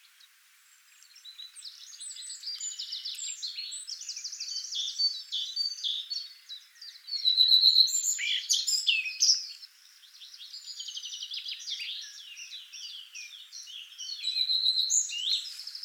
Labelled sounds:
Common Redstart (Phoenicurus phoenicurus)
- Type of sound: song